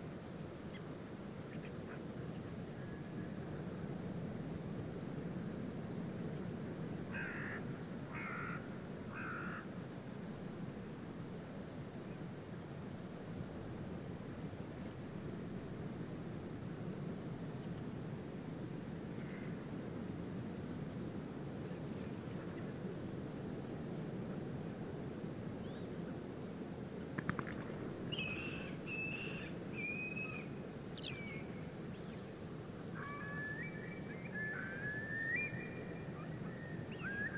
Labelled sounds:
Redwing (Turdus iliacus)
- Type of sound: nocturnal flight call